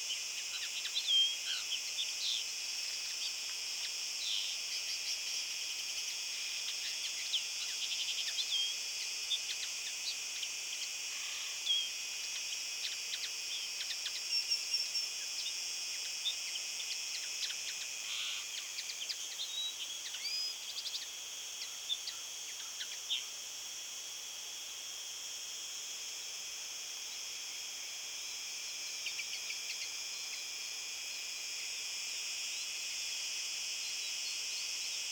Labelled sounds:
Common Linnet (Linaria cannabina)
- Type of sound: song